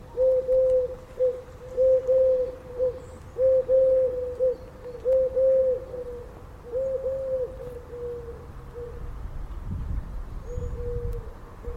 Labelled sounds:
Eurasian Collared Dove (Streptopelia decaocto)
- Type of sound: song
- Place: Praia Dona Ana (near Lagos), Faro, Portugal
- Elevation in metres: 0
- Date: 2022-08-22 07:28